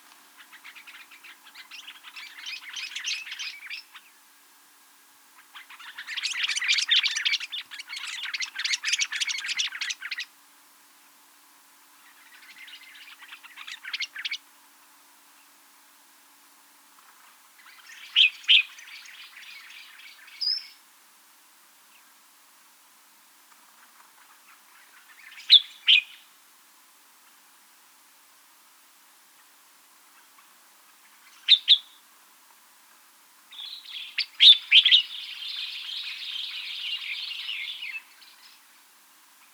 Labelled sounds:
Cape Bulbul (Pycnonotus capensis)
- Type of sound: song